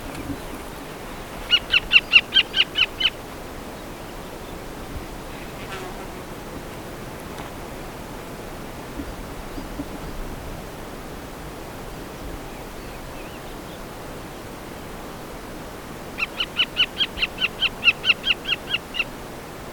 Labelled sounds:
Western Marsh Harrier (Circus aeruginosus)
- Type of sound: call, duet
- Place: Bentwoud, Zuid-Holland, Netherlands
- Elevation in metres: 0
- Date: 2004-06-06
- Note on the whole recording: Male & female